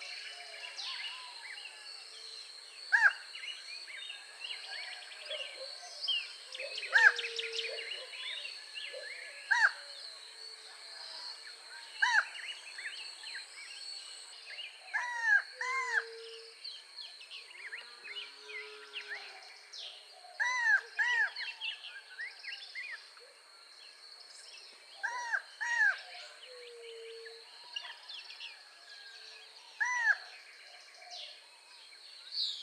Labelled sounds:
Sinaloa Crow (Corvus sinaloae)
- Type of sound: call